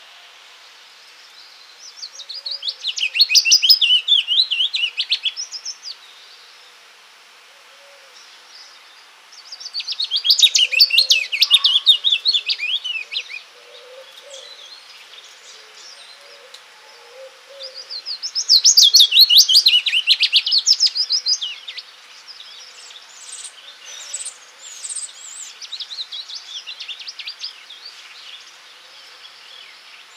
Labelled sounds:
Willow Warbler (Phylloscopus trochilus)
- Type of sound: call, song
- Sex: male
- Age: adult
- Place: Montpellier, Hérault, Occitanie, France
- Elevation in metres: 40
- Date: 2023-04-27 11:15